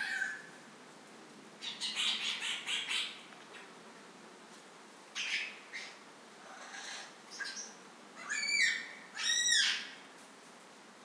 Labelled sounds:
Superb Lyrebird (Menura novaehollandiae)
- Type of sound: song